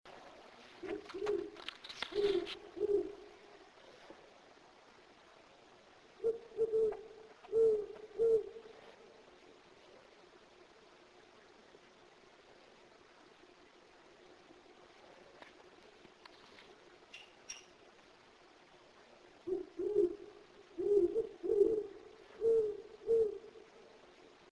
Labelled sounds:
Great Horned Owl (Bubo virginianus)
- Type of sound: call
- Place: Catalina Foothills, Pima County, Arizona, United States
- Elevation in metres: 954
- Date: 2010-11-13 00:33
- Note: Male Female duet. Male bill clack. This duet lasted on and off for 6 hours. The calls overlap on the 2nd exchange. The overlapping duet went on for at least half an hour. Later, after a period of silence , the female initiated the calling and the calls did not overlap for the first few and then overlapped again